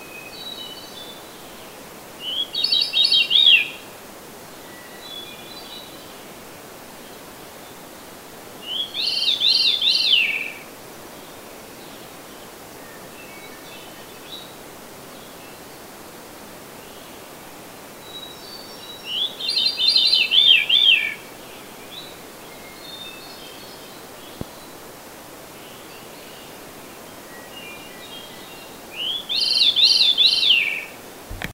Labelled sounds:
Veery (Catharus fuscescens)
- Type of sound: song